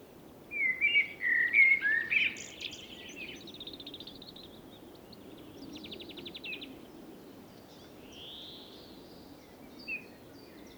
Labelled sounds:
Common Blackbird (Turdus merula)
- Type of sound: song